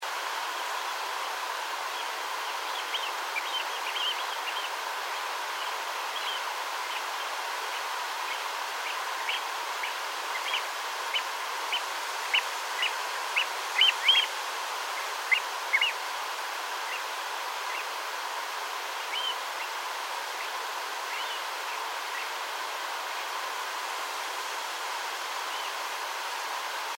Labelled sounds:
Eurasian Oystercatcher (Haematopus ostralegus)
- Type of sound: nocturnal flight call
- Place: Great Britain (near Hexham), Northumberland, England, United Kingdom
- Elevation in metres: 150
- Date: 2022-02-26 20:00
- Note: Nocmig recording from garden. Telinga Stereo mic Mk3. Zoom f4. Audition. 500 Hz hpf. Normalise -6 dB. Light winds from SW. Not 100% certain of ID